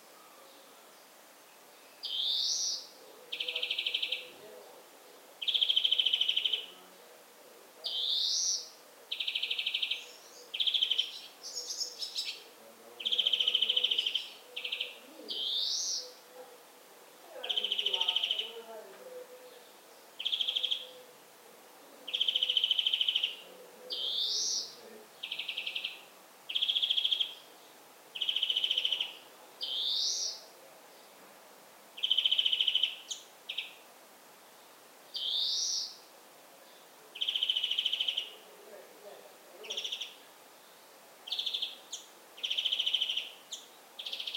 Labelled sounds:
European Greenfinch (Chloris chloris)
- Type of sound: song